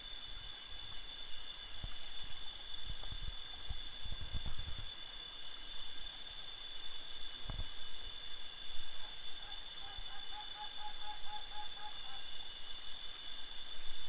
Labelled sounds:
Rufescent Screech Owl (Megascops ingens)
- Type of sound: song